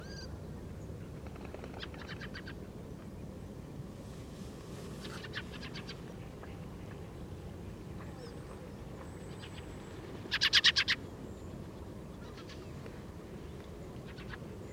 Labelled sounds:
Fieldfare (Turdus pilaris)
- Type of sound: song
- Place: Ophaalbrug 'De Kwakel' (near Nieuwkoop), Nieuwkoop, Zuid-Holland, Netherlands
- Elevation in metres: 0
- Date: 2020-11-10 12:05